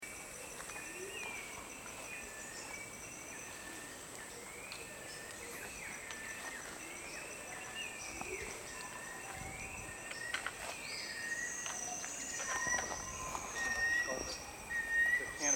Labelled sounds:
Dwarf Koel (Microdynamis parva)
- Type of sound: song
- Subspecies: parva
- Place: Boys Town Road, Kiunga, Western Province, Papua New Guinea
- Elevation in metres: 60
- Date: 1996-08-04
- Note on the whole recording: Second cut after playback. Reference: NG1: 1:21:30-1:21:59